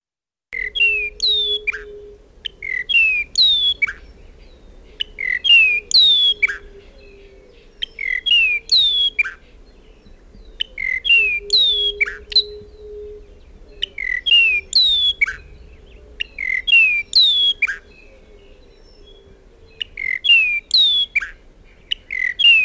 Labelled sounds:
Black Catbird (Melanoptila glabrirostris)
- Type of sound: song
- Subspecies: cozumelae
- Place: Quintana Roo, Mexico
- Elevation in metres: 20